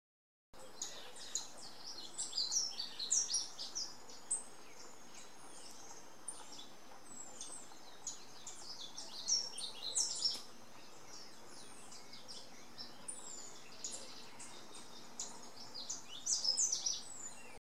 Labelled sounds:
Canada Warbler (Cardellina canadensis)
- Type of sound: song
- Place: Ronda, Dapa, Yumbo, Valle del Cauca, Colombia
- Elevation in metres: 1700
- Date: 2018-03-28 07:30
- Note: Habitat: wooded estate; bird less than 2 meters off the ground inside bush Plumage: breeding Weather: overcast; mild temperature